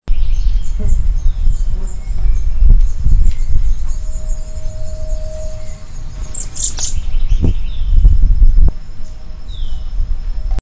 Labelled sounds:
Turquoise Dacnis (Dacnis hartlaubi)
- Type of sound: song
- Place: Tena, Laguna de pedro palo, Cundinamarca, Colombia
- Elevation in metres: 1950
- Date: 2011-12-19 08:00